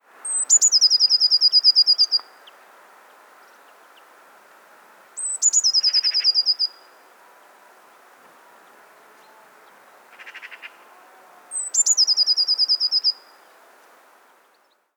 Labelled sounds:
Eurasian Blue Tit (Cyanistes caeruleus)
- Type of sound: song
- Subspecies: caeruleus
- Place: Mercantour National Park (near Breil-sur-Roya), Alpes-Maritimes, Provence-Alpes-Côte d'Azur, France
- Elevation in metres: 460
- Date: 2015-04-06 10:00
- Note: Same individual as XC235145. High pass filter (2500HZ, 6dB)